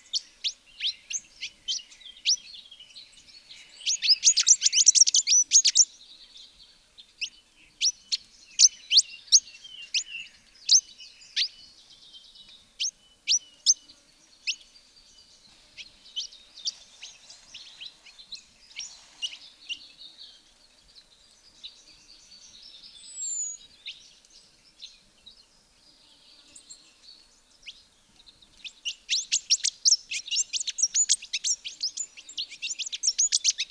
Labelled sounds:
Pin-tailed Whydah (Vidua macroura)
- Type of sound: song